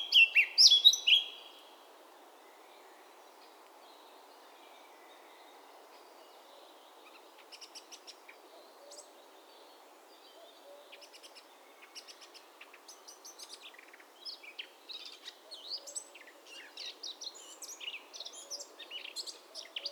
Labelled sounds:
Eurasian Blackcap (Sylvia atricapilla)